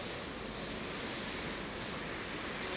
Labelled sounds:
Two-barred Warbler (Phylloscopus plumbeitarsus)
- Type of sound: call
- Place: Ulaanbaatar, Khan-Uul, Ulaanbaatar, Mongolia
- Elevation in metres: 1300
- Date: 2022-09-10 12:00